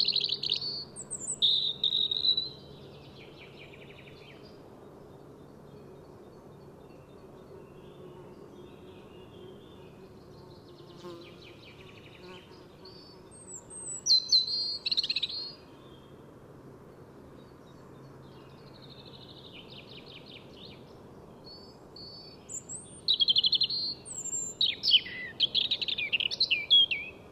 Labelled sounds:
European Robin (Erithacus rubecula)
- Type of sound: song